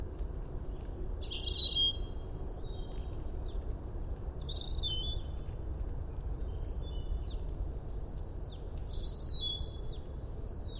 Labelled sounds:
Russet Nightingale-Thrush (Catharus occidentalis)
- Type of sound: song
- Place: Mex DF entrance Desierto de los Leones, Mexico
- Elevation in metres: 2900
- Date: 2015-06-15 09:00
- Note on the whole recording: Wildtronics, amplyfication microphone